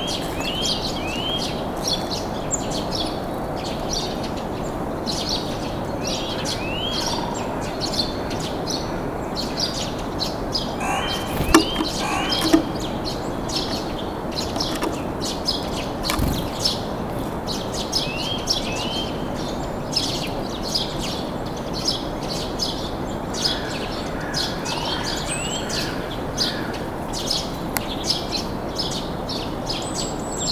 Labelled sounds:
Eurasian Tree Sparrow (Passer montanus)